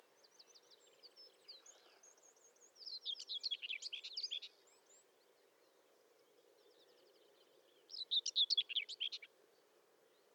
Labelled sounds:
Common Whitethroat (Curruca communis)
- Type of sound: imitation, song
- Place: Lough Boora, County Offaly, Ireland
- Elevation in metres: 50
- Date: 2022-05-28 07:30